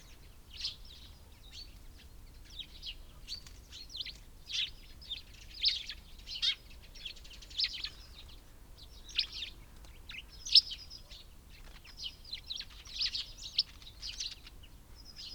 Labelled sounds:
Eurasian Tree Sparrow (Passer montanus)
- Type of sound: call
- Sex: female, male
- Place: Ryedale District (near West Lutton), North Yorkshire, England, United Kingdom
- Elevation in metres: 90
- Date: 2014-01-11 07:55
- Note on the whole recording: Small flock of tree sparrow ... unfiltered ... binaural dummy head ... time edit from 1hr 10min recording ... 3 of 9